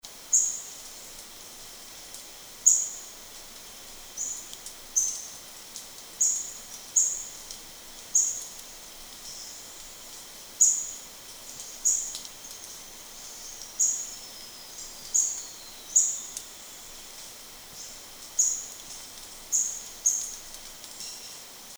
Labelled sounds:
White-browed Foliage-gleaner (Anabacerthia amaurotis)
- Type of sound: chamado
- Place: PE Intervales, Iporanga-SP, São Paulo, Brazil
- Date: 2017-03-21 08:20